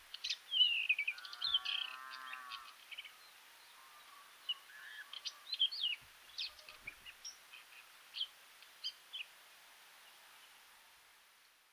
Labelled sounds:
Black Scrub Robin (Cercotrichas podobe)
- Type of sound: song